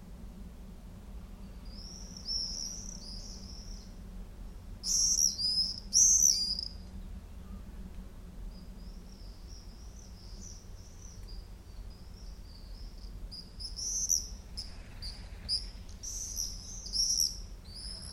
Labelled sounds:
Common Swift (Apus apus)
- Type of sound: song